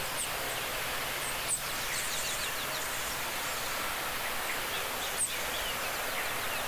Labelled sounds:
Black-faced Grassquit (Melanospiza bicolor)
- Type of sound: call
- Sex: female
- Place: Castries, St. Lucia, St Lucia
- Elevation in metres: 45
- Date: 1994-04-23